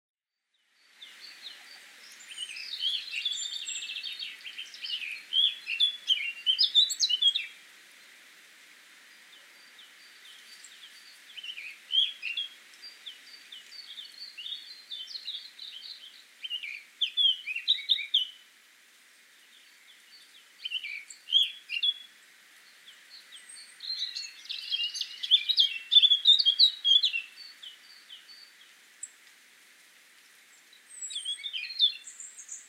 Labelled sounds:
Eurasian Blackcap (Sylvia atricapilla)
- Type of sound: song
- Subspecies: atricapilla
- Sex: male
- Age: adult
- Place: Trebišov, Košický kraj, Slovakia
- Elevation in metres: 110
- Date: 2019-04-15 11:00